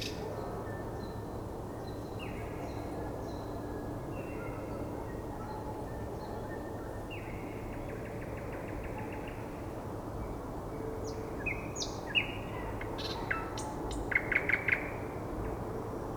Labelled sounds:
Thrush Nightingale (Luscinia luscinia)
- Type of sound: song